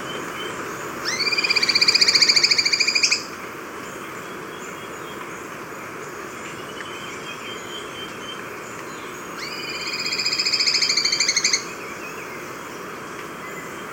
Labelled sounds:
White-throated Spadebill (Platyrinchus mystaceus)
- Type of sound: song